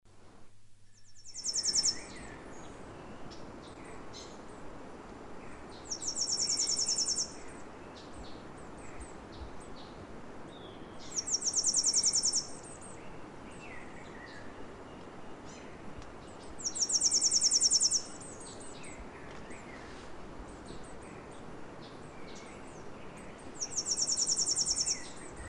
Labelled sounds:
Temminck's Seedeater (Sporophila falcirostris)
- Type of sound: call
- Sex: male
- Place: Reserva Ecológica de Guapiaçu, RJ, Brazil
- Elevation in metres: 800
- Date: 2006-08-31 10:00